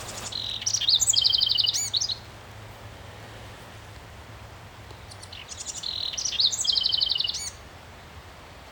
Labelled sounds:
House Wren (Troglodytes aedon)
- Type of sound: song
- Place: Upper Beaver Meadows-RMNP, Larimer Cty, Colorado, United States
- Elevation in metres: 2600
- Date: 2022-06-04 07:03